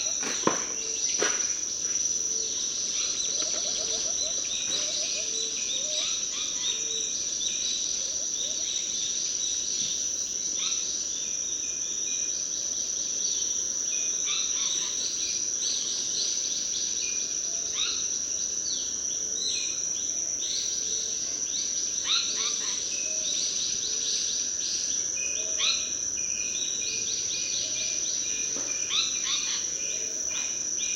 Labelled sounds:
Japanese Paradise Flycatcher (Terpsiphone atrocaudata)